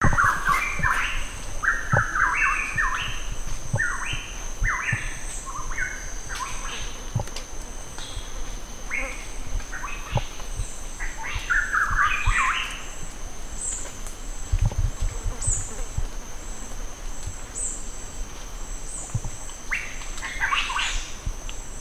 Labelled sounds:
Northern Variable Pitohui (Pitohui kirhocephalus)
- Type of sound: call
- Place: Manokwari Barat (near Manokwari), Kabupaten Manokwari, Papua Barat, Indonesia
- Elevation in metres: 10
- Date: 2017-09-24 10:00